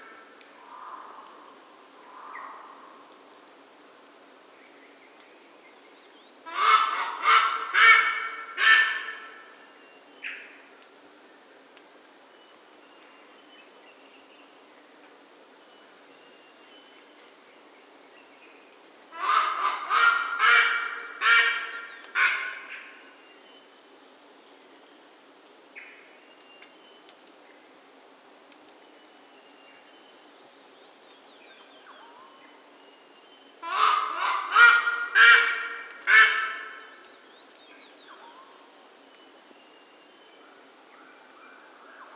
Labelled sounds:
Black-billed Brushturkey (Talegalla fuscirostris)
- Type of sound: call